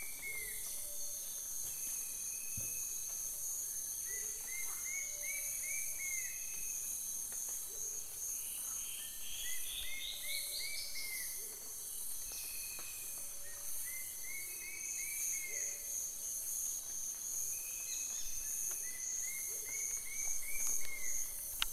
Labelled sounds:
Citron-bellied Attila (Attila citriniventris)
- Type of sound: song